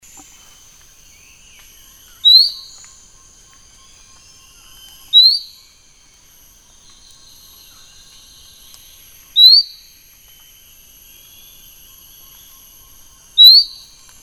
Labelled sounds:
Malayan Black-capped Babbler (Pellorneum nigrocapitatum)
- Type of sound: song?
- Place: Taman Negara, Pahang, Malaysia
- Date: 2010-06-13 7:15
- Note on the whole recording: Very tame bird walking alongside Tahan River trail (near Lubuk Simpon after wooden bridge) at about 3 meter from recordist. Recorded at too high input volume, causing the clicks and hisses